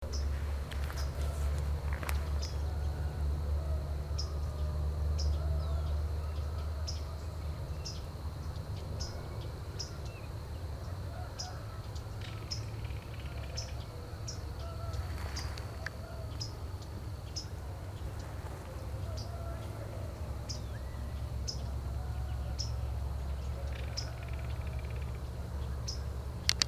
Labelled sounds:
Belted Kingfisher (Megaceryle alcyon)
- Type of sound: call
- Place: El Tizatillo, near Tegucigalpa, Honduras
- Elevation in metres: 1300
- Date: 2016-10-30 07:00